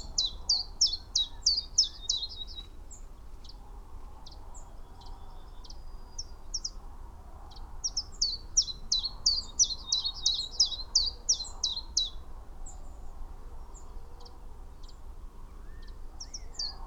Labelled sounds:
Common Chiffchaff (Phylloscopus collybita)